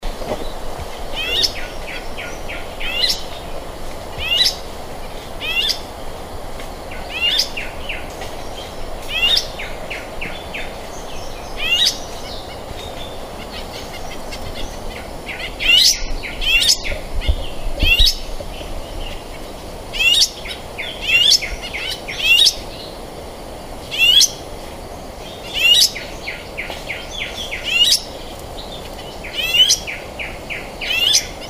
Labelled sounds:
Olive Bulbul (Iole viridescens)
- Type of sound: call
- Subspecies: cinnamomeoventris
- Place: Namtok Yong National Park, Tambon Lan Saka, Amphoe Lan Saka, Chang Wat Nakhon Si Thammarat, Thailand
- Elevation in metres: 60
- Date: 2013-02-02 14:30